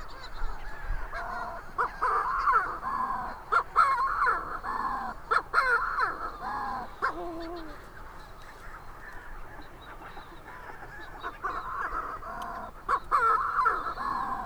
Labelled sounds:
Manx Shearwater (Puffinus puffinus)
- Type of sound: call